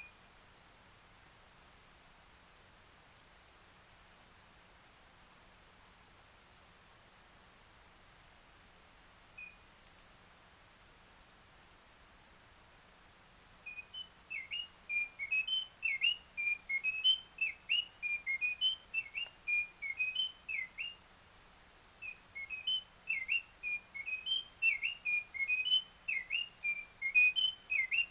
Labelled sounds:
Munchique Wood Wren (Henicorhina negreti)
- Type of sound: song